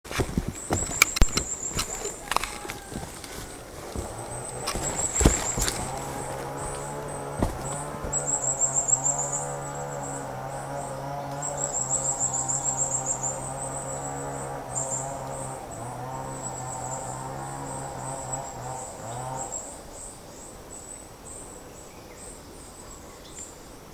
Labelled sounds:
Mid-mountain Berrypecker (Melanocharis longicauda)
- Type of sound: call, song
- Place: Arfak Mountain camp near Mokwan village, Indonesia
- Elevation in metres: 1600
- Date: 2012-10-31 17:16
- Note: Recorded along alas with threats to its habitat. Not sure if it is a song or calls